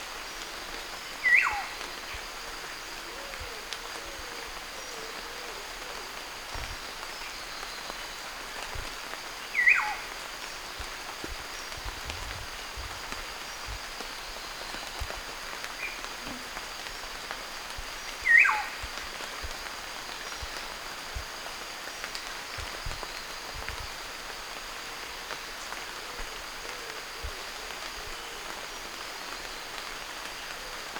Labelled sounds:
Wetar Oriole (Oriolus finschi)
- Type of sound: song
- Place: Wetar Island, Indonesia
- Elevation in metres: 190
- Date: 2013-12-07 13:25